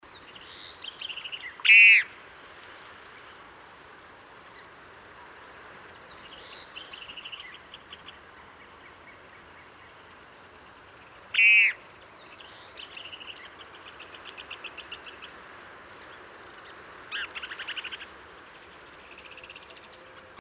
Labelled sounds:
Suiriri Flycatcher (Suiriri suiriri)
- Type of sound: call, song
- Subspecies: suiriri
- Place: Barra do Quaraí, Brazil
- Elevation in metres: 70
- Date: 2004-08-26 10:11